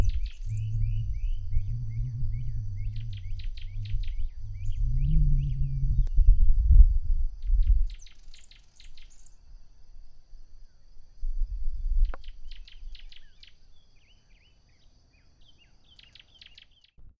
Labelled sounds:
Grey-backed Camaroptera (Camaroptera brevicaudata)
- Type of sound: call
- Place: Kolwezi, Katanga, Congo (Democratic Republic)
- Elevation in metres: 1300
- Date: 2017-11-04 09:30
- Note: Bird was in thick bush, about 4 feet above ground, very active, hopping about. No significant modifications to recording